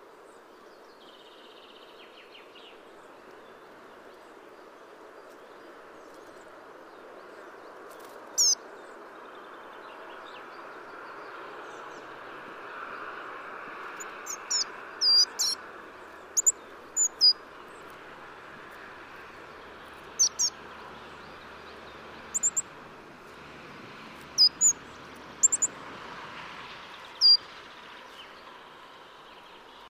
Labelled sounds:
Coal Tit (Periparus ater)
- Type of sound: call